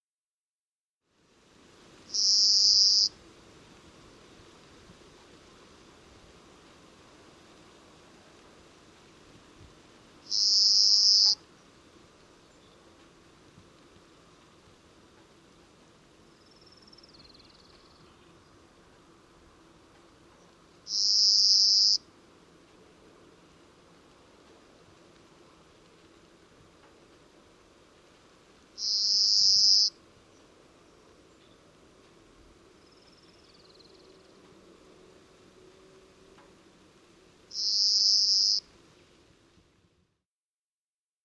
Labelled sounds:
Clay-colored Sparrow (Spizella pallida)
- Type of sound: song
- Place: Fraser-Fort George E (near Prince George), Fraser-Fort George, British Columbia, Canada
- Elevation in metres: 650
- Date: 2018-06-02 17:00
- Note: Bird calling from the edge of a field, perched ~3m up near the top of a small tree